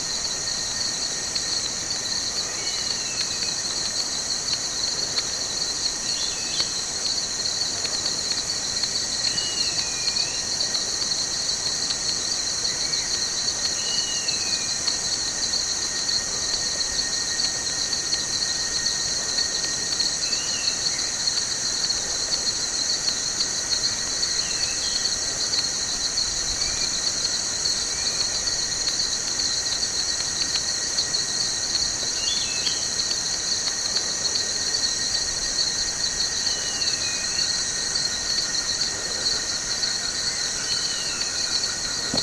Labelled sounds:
Bassian Thrush (Zoothera lunulata)
- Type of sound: call, song
- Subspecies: cuneata
- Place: 218 Old Boonjie Road, Topaz, Tablelands Regional, Queensland, Australia
- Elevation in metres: 800
- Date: 2020-12-13 18:30
- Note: This bird was singing on the forest edge at 760m very late afternoon at our property at Old Boonjie Road at Topaz, FNQ. I did not recognise it and got two short cuts, but listening back I am wondering about a Zoothera Thrush, maybe Bassian race cuneata (Atherton Ground-Thrush) or perhaps Russet-tailed Thrush which is not known locally. This is the second cut. Would appreciate help, it might be something else entirely but I have no idea what. Now resolved as Bassian of the local race (or species?), not too many recordings of this and the complex needs further analysis